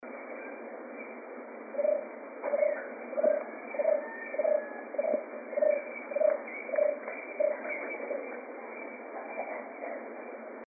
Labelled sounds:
Scarlet-crowned Barbet (Capito aurovirens)
- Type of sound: song
- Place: Finca San Jorge, Morelia/Caquetá, Colombia
- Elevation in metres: 240
- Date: 2021-12-11 12:00